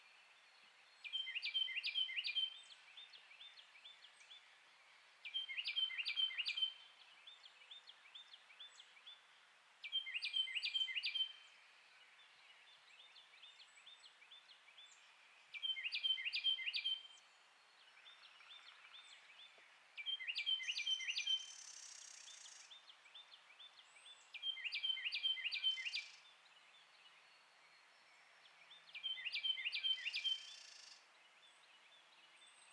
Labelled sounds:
Carolina Wren (Thryothorus ludovicianus)
- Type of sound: call, song
- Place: Upper St. Clair Township (near Upper Saint Clair), Allegheny County, Pennsylvania, United States
- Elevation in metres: 280
- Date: 2020-03-24 7:10